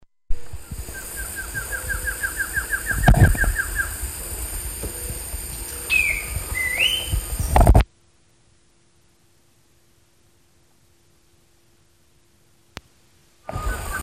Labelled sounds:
Varzea Schiffornis (Schiffornis major)
- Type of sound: song, song response to playback
- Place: Peru Cocha Blanco, Manu Wildlife Centre, Peru
- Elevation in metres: 280